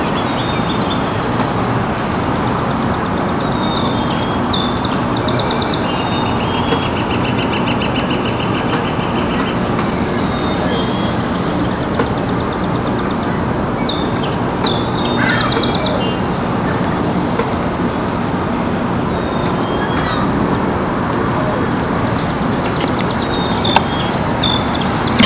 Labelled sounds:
Chipping Sparrow (Spizella passerina)
- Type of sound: song
- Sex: male
- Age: adult
- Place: D'Autray (near Lavaltrie), Lanaudière, Québec, Canada
- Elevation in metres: 20
- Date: 2024-04-28 08:00
- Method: in the hand